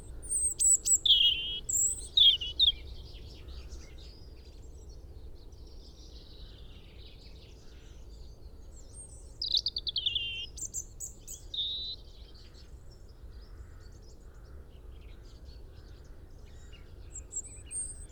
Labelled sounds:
European Robin (Erithacus rubecula)
- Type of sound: song